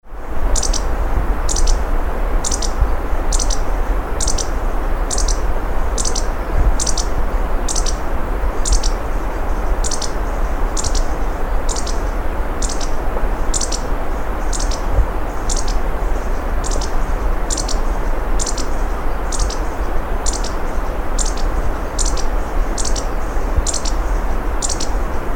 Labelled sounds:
Lesser Violetear (Colibri cyanotus)
- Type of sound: song
- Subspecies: crissalis
- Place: Monte Potrero, Huanuco, Peru
- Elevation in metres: 2950
- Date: 2009-05-11 10:55
- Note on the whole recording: Lekking